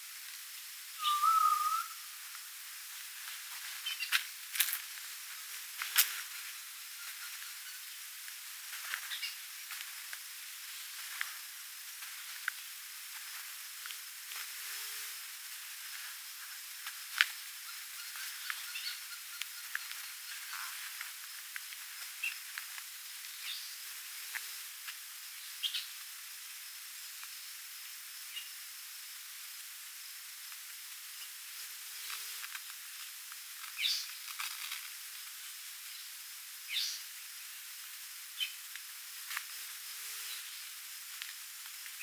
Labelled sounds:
Thicket Tinamou (Crypturellus cinnamomeus)
- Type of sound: call
- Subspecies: occidentalis
- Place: Cosalá, Cosalá, Sinaloa, Mexico
- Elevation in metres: 460
- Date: 2019-09-06 08:00
- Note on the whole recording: MOTO g5Plus y app RecForge II